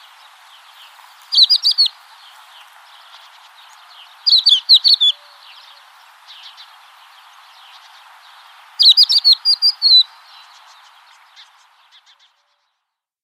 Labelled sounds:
Crested Lark (Galerida cristata)
- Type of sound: call
- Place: Paphos, Paphos, Cyprus
- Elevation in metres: 190
- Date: 2016-03-04 06:15